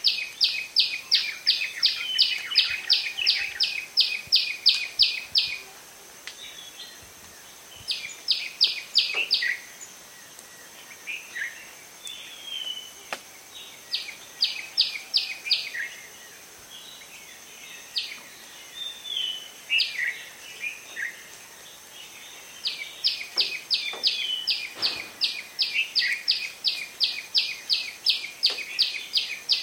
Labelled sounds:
Common Tailorbird (Orthotomus sutorius)
- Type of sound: song
- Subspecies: guzuratus
- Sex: male
- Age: adult
- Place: Amba, Shahuwadi Taluka, Kolhapur, India
- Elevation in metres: 600
- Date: 2011-06-05 06:00